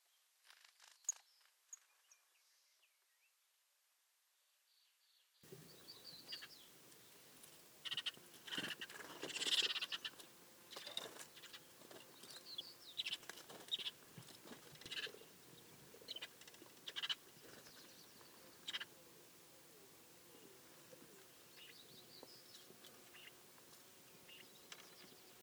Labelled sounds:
Juniper Titmouse (Baeolophus ridgwayi)